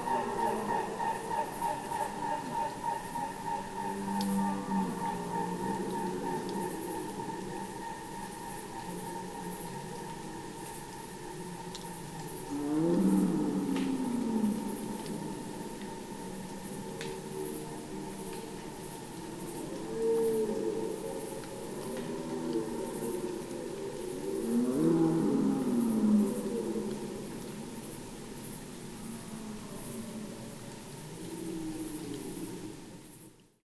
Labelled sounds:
Mute Swan (Cygnus olor)
- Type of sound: flight call